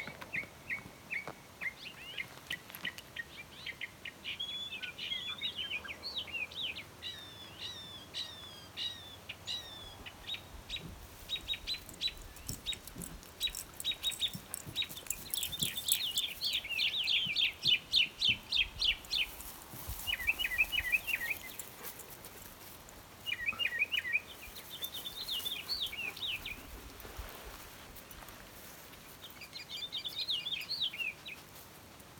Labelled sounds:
Northern Mockingbird (Mimus polyglottos)
- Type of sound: song